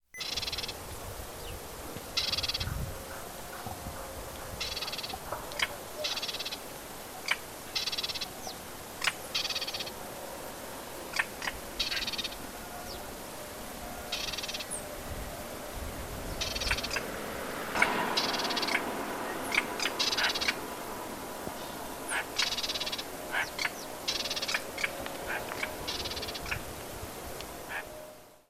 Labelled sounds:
Hume's Whitethroat (Curruca althaea)
- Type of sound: call
- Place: Shey marshes, Ladakh, India
- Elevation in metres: 3200
- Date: 2014-06-19 10:00